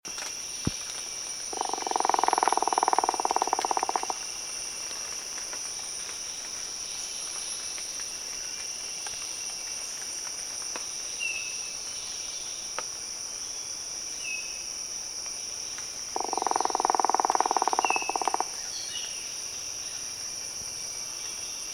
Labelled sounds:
Buff-necked Woodpecker (Meiglyptes tukki)
- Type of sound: drumming
- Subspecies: tukki
- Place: Pahang; Deerland, Malaysia
- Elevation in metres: 35
- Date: 2009-11-15 09:00